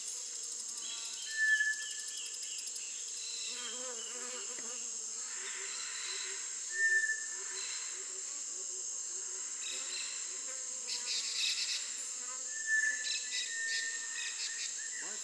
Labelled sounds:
Bartlett's Tinamou (Crypturellus bartletti)
- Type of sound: song
- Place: Santos Mercado (near Mil Kilos), Federico Roman, Departamento de Pando, Bolivia
- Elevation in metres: 150
- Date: 2023-09-13 09:09